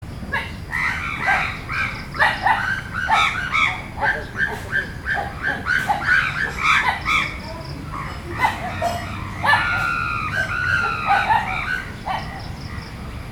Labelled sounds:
House Crow (Corvus splendens)
- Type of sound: call
- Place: Tatkon, Yamethin, Naypyidaw Union Territory, Myanmar
- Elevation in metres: 440
- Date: 2015-10-30 08:00